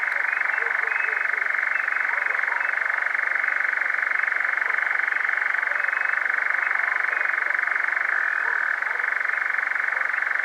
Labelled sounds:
European Nightjar (Caprimulgus europaeus)
- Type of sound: song